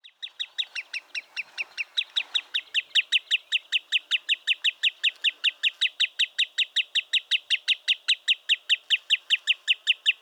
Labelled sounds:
Wood Sandpiper (Tringa glareola)
- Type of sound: alarm call, call
- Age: adult
- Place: Bidjovagge, Kautokeino kommune, Troms og Finnmark, Norway
- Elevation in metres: 480
- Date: 2021-07-03 04:00
- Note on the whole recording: Mixpre3 II and Telinga +6C and clear skies